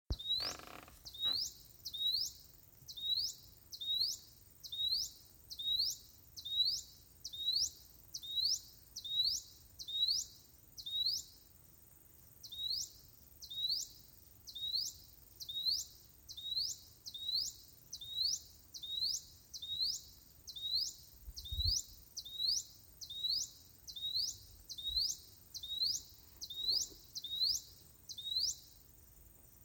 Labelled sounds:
Jungle Prinia (Prinia sylvatica)
- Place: Piprol, Valsad, Gujarat, India
- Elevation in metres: 550
- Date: 2021-10-10 10:00
- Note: Calling loudly beside the road